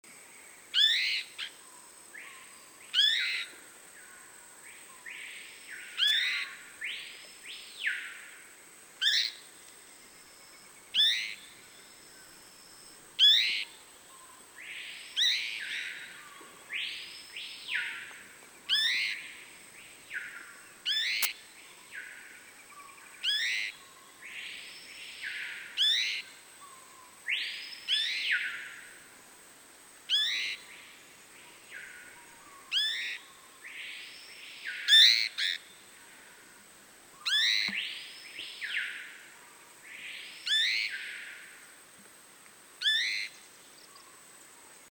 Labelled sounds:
Lesser Kiskadee (Philohydor lictor)
- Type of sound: call
- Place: Pousada Thaimaçu. Rio São Benedito, Brazil
- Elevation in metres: 170
- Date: 2003-04-11 10:31
- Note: Backwater off R. São Benedito - natural calls of bird on branch sticking out of water